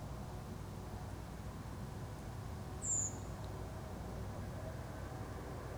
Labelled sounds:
Redwing (Turdus iliacus)
- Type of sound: call, flight call, nocturnal flight call
- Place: Arrondissement de la Rochelle (near Saint-Xandre), Charente-Maritime, Nouvelle-Aquitaine, France
- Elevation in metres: 20
- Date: 2023-12-09 01:55